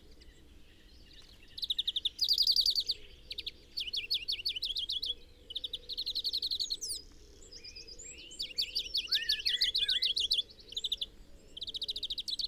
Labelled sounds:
European Greenfinch (Chloris chloris)